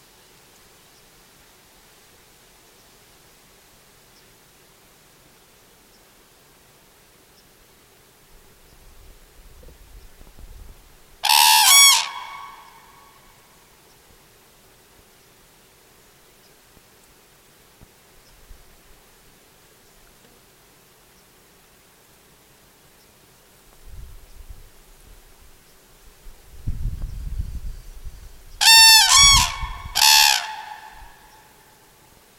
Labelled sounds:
Common Crane (Grus grus)
- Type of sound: call